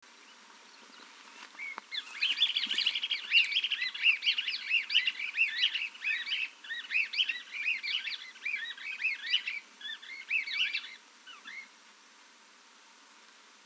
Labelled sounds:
Chapada Flycatcher (Guyramemua affine)
- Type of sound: song
- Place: Pompéu, Minas Gerais, Brazil
- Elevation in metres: 700
- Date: 2022-05-06 07:00